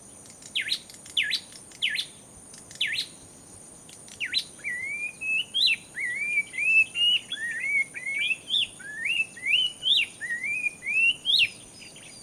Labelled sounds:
Oriole Warbler (Hypergerus atriceps)
- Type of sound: call, song
- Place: Marais littoraux de Koba, Guinea
- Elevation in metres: 0
- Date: 2022-07-30 07:30